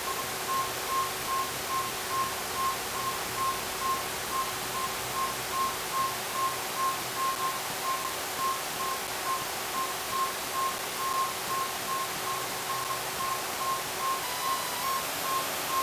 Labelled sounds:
Northern Saw-whet Owl (Aegolius acadicus)
- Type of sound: duet